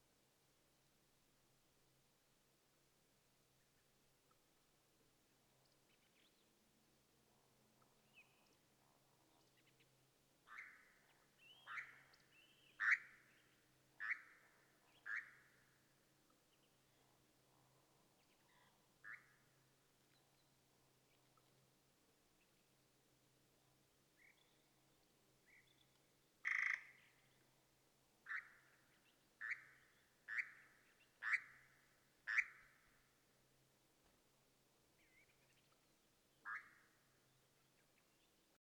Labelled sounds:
European Nightjar (Caprimulgus europaeus)